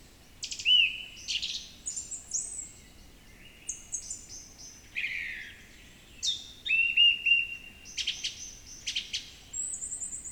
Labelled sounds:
Song Thrush (Turdus philomelos)
- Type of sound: song